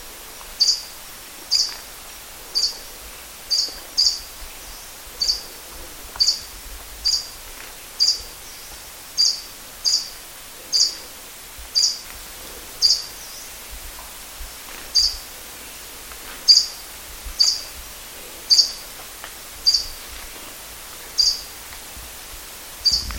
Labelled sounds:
Alström's Warbler (Phylloscopus soror)
- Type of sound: call